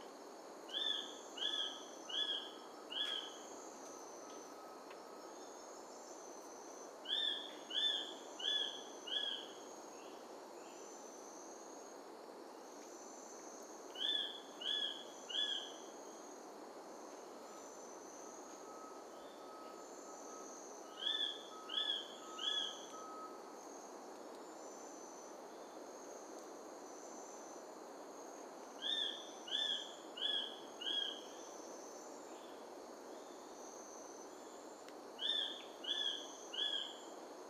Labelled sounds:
Yellow-spotted Honeyeater (Meliphaga notata)
- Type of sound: call